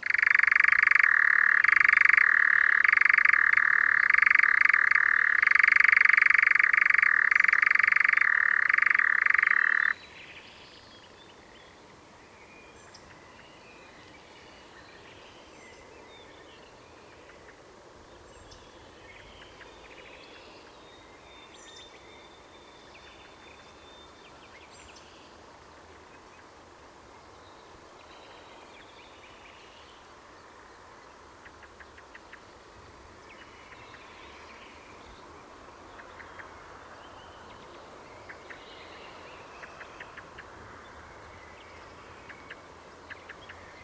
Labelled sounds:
European Nightjar (Caprimulgus europaeus)
- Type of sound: song